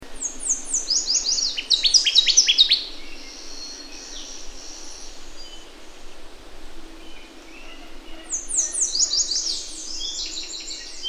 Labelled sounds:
Connecticut Warbler (Oporornis agilis)
- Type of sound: song
- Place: 3 km south of Fishing Lake, SK, Canada
- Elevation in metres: 3
- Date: 2013-05-28 11:05